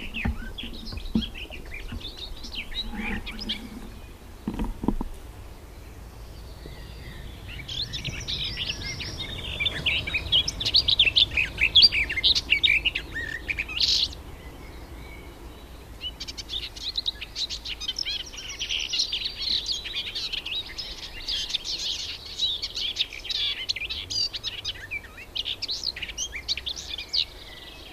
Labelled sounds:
Garden Warbler (Sylvia borin)
- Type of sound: song